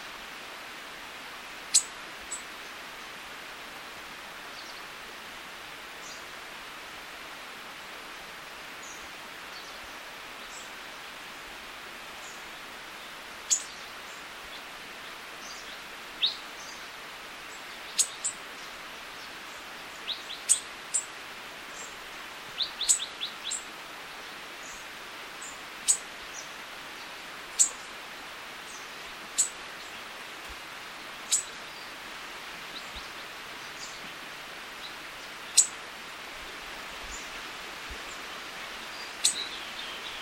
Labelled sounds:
Sri Lanka Bush Warbler (Elaphrornis palliseri)
- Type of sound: call